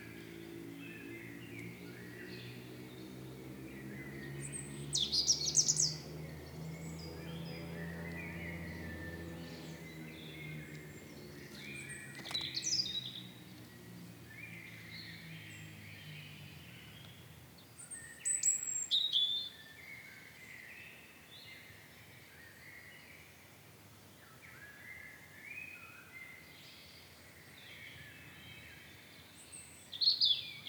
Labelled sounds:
European Robin (Erithacus rubecula)
- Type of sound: song